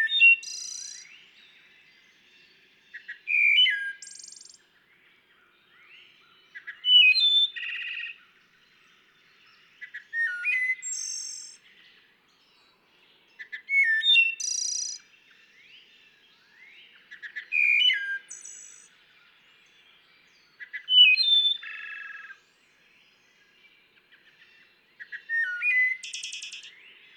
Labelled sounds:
Wood Thrush (Hylocichla mustelina)
- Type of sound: dawn song